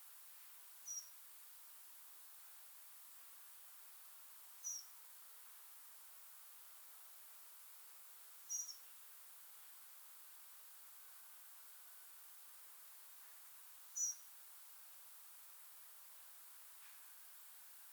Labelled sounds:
Dunnock (Prunella modularis)
- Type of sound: call